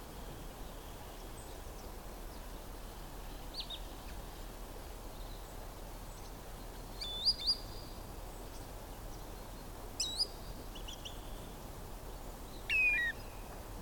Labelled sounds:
Wood Sandpiper (Tringa glareola)